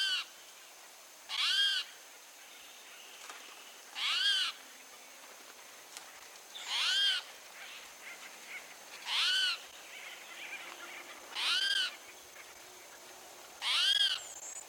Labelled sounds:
Spotted Towhee (Pipilo maculatus)
- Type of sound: alarm call